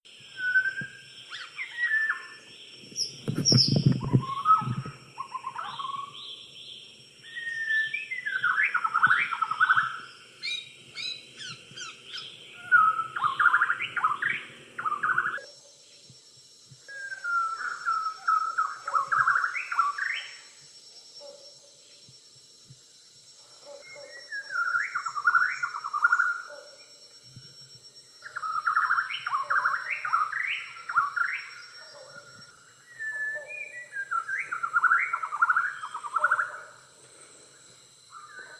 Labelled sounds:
White-crowned Shama (Copsychus stricklandii)
- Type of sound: song
- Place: Gomantong Caves, Kinabatangan, Sabah, Malaysia
- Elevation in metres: 30
- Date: 2014-09-30 15:00